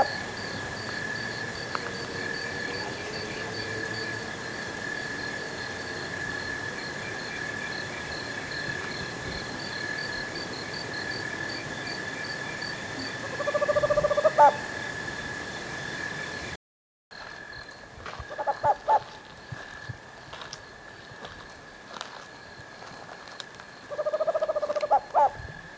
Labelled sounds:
Tropical Screech Owl (Megascops choliba)